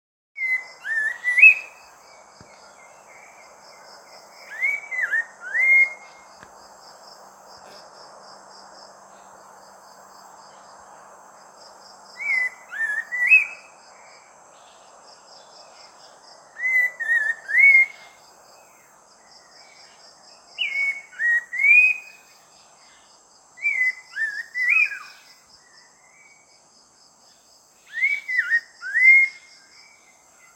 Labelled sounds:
Abbott's Babbler (Malacocincla abbotti)
- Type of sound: song
- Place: Thomson Nature Park, Singapore
- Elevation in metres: 50
- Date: 2021-08-29 07:35